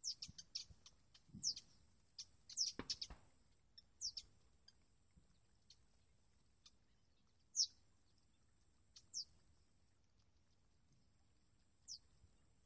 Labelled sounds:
Black-headed Weaver (Ploceus melanocephalus)